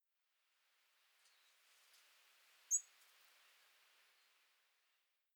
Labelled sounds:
Black Robin (Petroica traversi)
- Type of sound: call
- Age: juvenile
- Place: Mangere Island, Chatham Islands, New Zealand
- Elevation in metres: 50
- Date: 2019-03-21 10:00
- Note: Call from juvenile. Known age from colour-band combo. Recorded in 'robin bush' in the north-east of the island